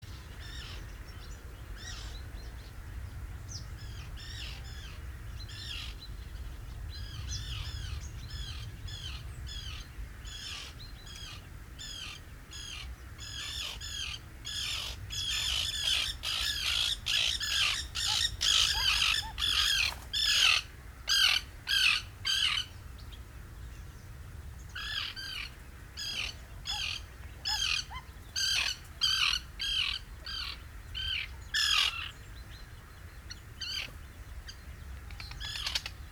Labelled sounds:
Common Tern (Sterna hirundo)
- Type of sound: begging call, call
- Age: juvenile
- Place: Vurnarskiy Rayon, Chuvashia, Russian Federation
- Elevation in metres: 100
- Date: 2019-07-27 05:00